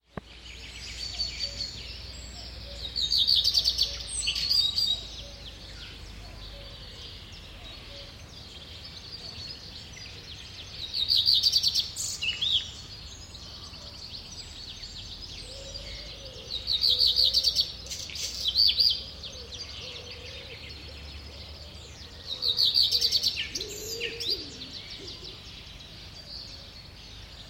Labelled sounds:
Common Redstart (Phoenicurus phoenicurus)
- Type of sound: song
- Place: Berlin, Berlin, Germany
- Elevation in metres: 70
- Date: 2014-04-22 00:00